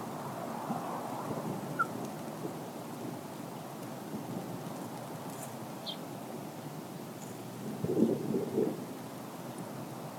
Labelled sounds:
Eurasian Tree Sparrow (Passer montanus)
- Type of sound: call